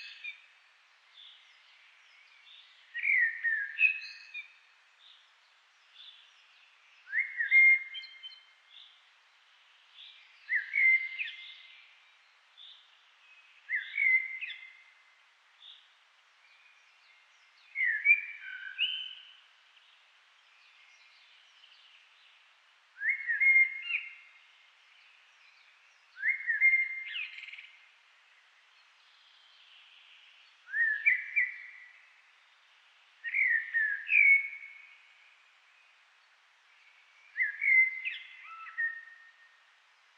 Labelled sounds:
Common Blackbird (Turdus merula)
- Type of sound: song